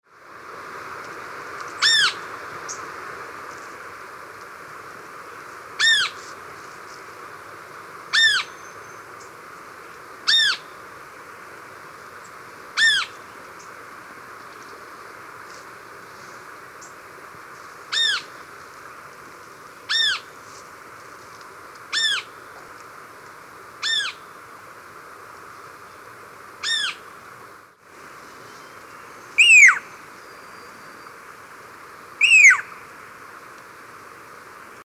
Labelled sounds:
Ocellated Tapaculo (Acropternis orthonyx)
- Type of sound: call, song
- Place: Pichincha: Pasochoa, Ecuador
- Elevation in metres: 2800
- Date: 1993-02-26 07:30